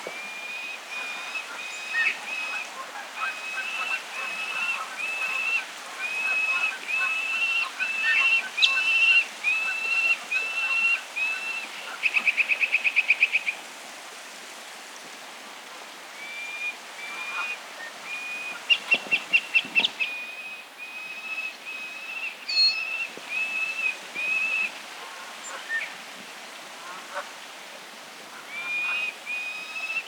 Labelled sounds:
Prairie Falcon (Falco mexicanus)
- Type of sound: call
- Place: Roaring Springs, Harney County, Oregon, United States
- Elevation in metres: 1500
- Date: 2016-05-15 09:00
- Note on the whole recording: Single bird on cliff ledge repetitively calling, at :58 a second bird can be heard faintly calling in the background leading me to believe this was one of a pair of birds